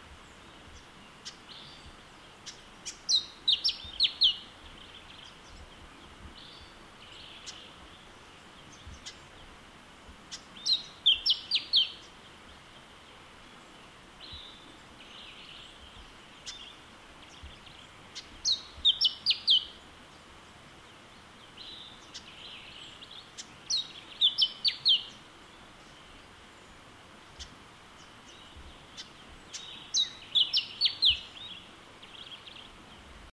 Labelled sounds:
Grey Sunbird (Cyanomitra veroxii)
- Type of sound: call